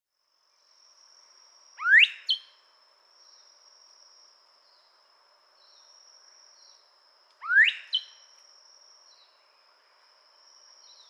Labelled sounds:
Whistling Fruit Dove (Ptilinopus layardi)
- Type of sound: song
- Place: Vunisea - Namara Road, Kadavu, Fiji
- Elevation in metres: 60
- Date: 2012-06-28 09:47
- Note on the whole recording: Calls are given in very upright posture with the bill opening wide with each call.Recording equipment: Telinga pro 7 stereo dat mic, sound devices 702